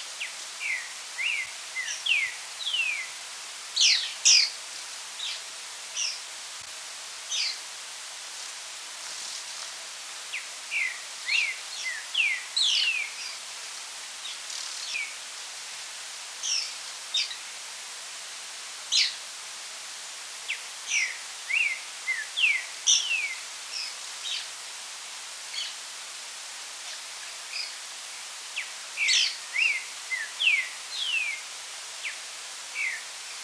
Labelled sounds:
Streaked Saltator (Saltator striatipectus)
- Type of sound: song